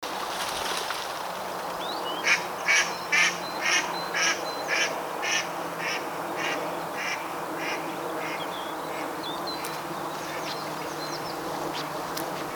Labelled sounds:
Gadwall (Mareca strepera)
- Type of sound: call
- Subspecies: strepera
- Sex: female
- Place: Send, Surrey, England, United Kingdom
- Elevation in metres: 20